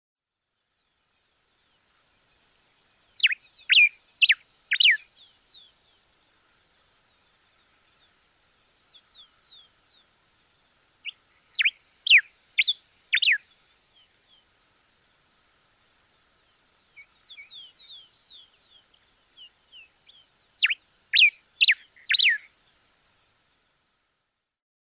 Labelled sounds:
Diuca Finch (Diuca diuca)
- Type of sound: song
- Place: Alrededores de Puerto Madryn, Chubut, Argentina
- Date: 2003-11-30